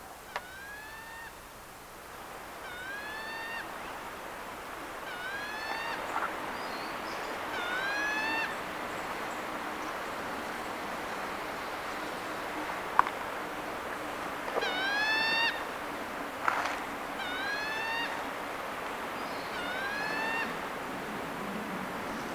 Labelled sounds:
Grey-breasted Mountain Toucan (Andigena hypoglauca)
- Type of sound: song
- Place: Finca La Judea, Vereda Pedregales Alto, Génova, Quindio, Colombia
- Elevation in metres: 3300
- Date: 2009-04-11 17:30
- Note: OHM060B. 2748. Un individuo en borde de bosque. 40m de distancia del mic